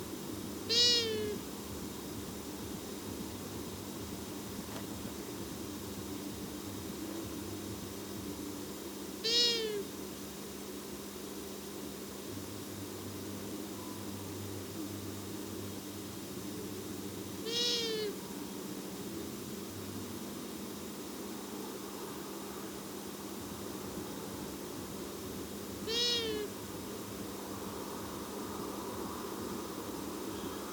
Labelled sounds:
Long-eared Owl (Asio otus)
- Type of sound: song
- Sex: female
- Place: Les Granges-le-Roi, Essonne, Île-de-France, France
- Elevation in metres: 130
- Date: 2012-03-23 20:30
- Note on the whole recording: Low filtered